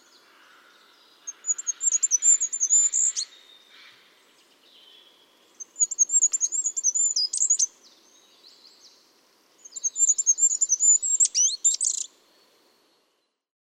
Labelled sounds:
Goldcrest (Regulus regulus)
- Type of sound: song